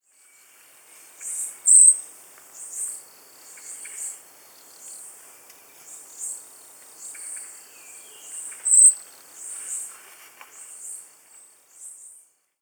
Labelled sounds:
Grey-winged Blackbird (Turdus boulboul)
- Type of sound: call
- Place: Kalsee Eco-Lodge, Annapurna, Pokhara, Nepal
- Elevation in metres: 1900
- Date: 2023-10-29 07:17